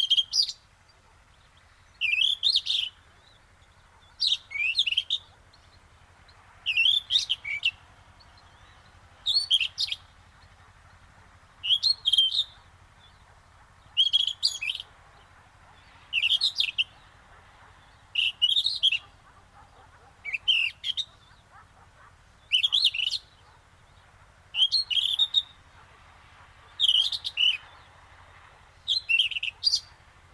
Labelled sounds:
Rufous-tailed Scrub Robin (Cercotrichas galactotes)